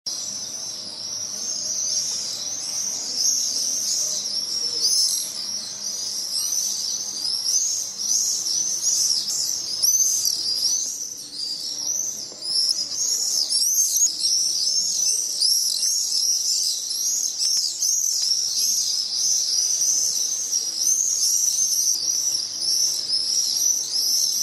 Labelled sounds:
Common Swift (Apus apus)
- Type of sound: flight call
- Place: Sierra de Huelva (near Almonaster la Real), Huelva, Andalucía, Spain
- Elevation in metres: 500
- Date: 2016-06-15 13:30
- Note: Grabado en casco urbano de Almonaster La Real, en la colonia de vencejos de la Iglesia de San Martín